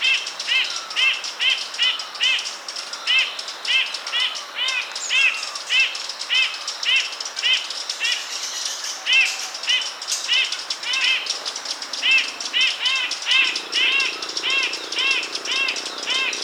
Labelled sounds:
Grey-eyed Bulbul (Iole propinqua)
- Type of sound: alarm call